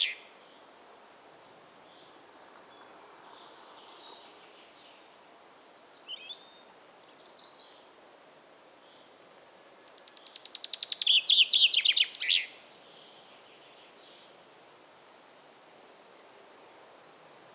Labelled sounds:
Common Chaffinch (Fringilla coelebs)
- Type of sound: song